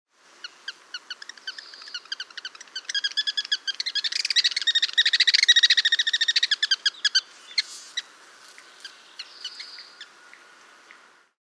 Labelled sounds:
Des Murs's Wiretail (Sylviorthorhynchus desmurii)
- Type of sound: call
- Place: PN Puyehue-Aguas Calientes, X Región, Chile
- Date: 2018-12-03 12:00